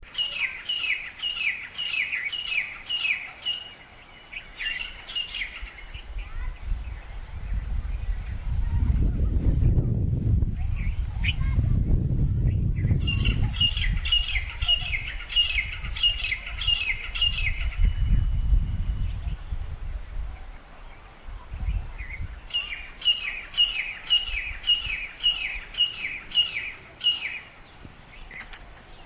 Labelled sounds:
Grey Francolin (Ortygornis pondicerianus)
- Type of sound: duet, song
- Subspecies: interpositus
- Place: Jaipur, Jaipur, Rajasthan, India
- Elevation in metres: 440
- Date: 2011-12-30